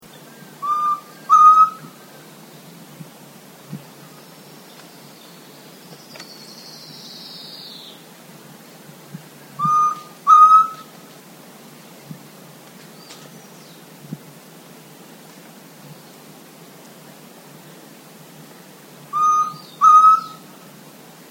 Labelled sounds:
White-throated Antpitta (Grallaria albigula)
- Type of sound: song
- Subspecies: albigula
- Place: Old rd Cochabamba - V. Tunari, Camp 3; Carrasco NP, Cochabamba, Bolivia
- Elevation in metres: 1500
- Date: 1996-07-18 7:06